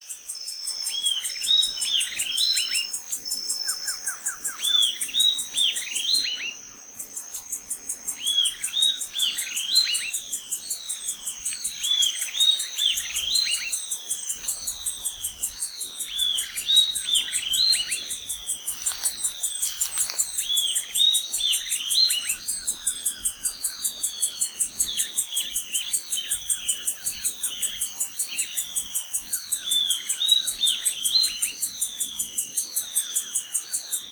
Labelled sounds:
Southern Antpipit (Corythopis delalandi)
- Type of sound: song
- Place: Campo Mourão, estado do Paraná., Brazil
- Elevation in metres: 500
- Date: 2014-03-16 17:30